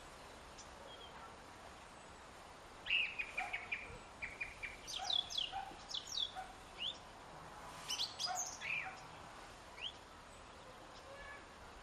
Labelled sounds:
Song Thrush (Turdus philomelos)
- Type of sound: song